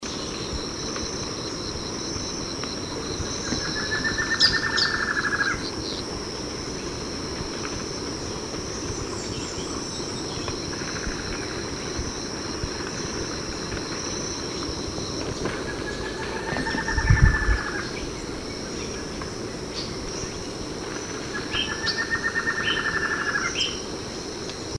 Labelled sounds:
Lined Antshrike (Thamnophilus tenuepunctatus)
- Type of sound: song
- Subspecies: tenuifasciatus
- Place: Napo: 1 km S Puerto Napo, Ecuador
- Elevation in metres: 443
- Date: 1992-05-31